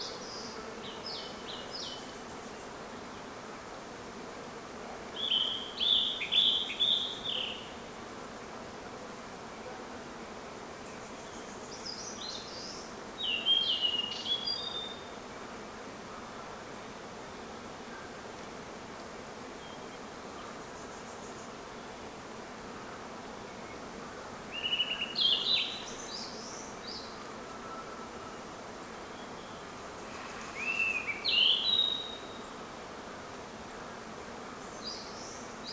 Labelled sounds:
Yellow-rumped Flycatcher (Ficedula zanthopygia)
- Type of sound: song